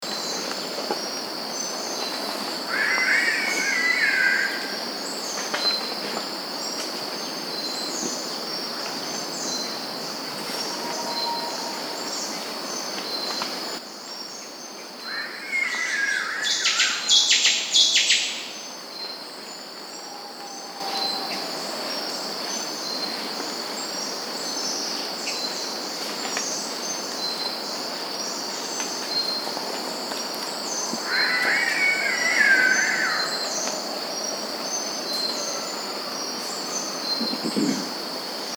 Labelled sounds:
Arfak Catbird (Ailuroedus arfakianus)
- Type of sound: song
- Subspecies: arfakianus
- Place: Arfak Mountain Trek, near Mokwan Village, Irian Jaya Barat, Papua, Indonesia
- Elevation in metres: 1200
- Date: 2013-08-04 16:56